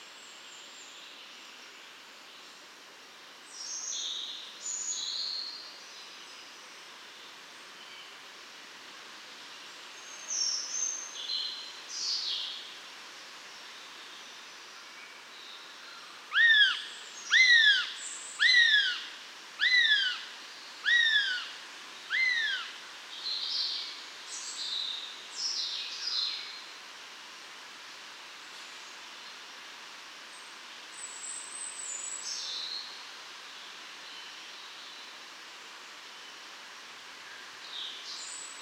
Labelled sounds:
Northern Goshawk (Accipiter gentilis)
- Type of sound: call